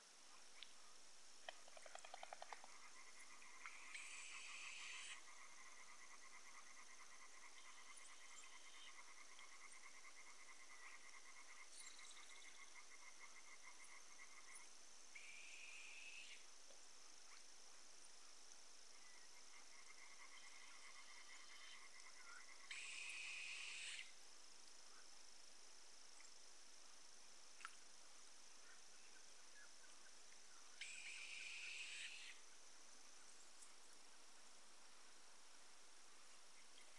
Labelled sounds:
Short-eared Owl (Asio flammeus)
- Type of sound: begging call, wing-clapping
- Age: juvenile
- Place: Lawki Swamp, Biebrza NP, Gm. Trzcianne, moniecki, podlaskie, Poland
- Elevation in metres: 100
- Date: 2020-06-15 23:55
- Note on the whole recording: automatic recording, a young out of nest and wing-clapping male at 0:01 and 0:57